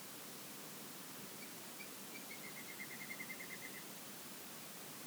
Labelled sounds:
Little Grebe (Tachybaptus ruficollis)
- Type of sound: nocturnal flight call
- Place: Kerlouan, France
- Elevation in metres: 10
- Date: 2023-05-07 03:00